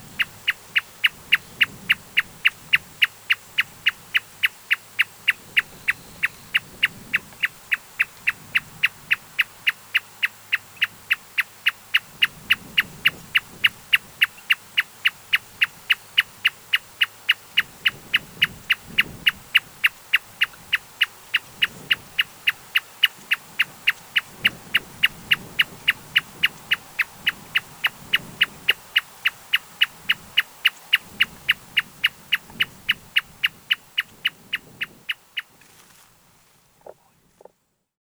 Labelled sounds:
Marsh Tapaculo (Scytalopus iraiensis)
- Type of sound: canto